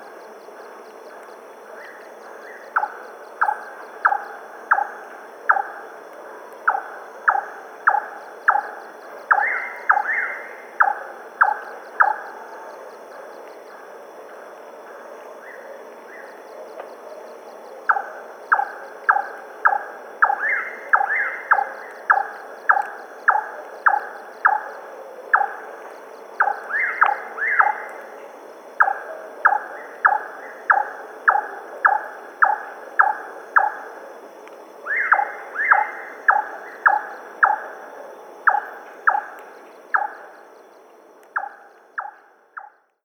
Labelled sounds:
Large-tailed Nightjar (Caprimulgus macrurus)
- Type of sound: song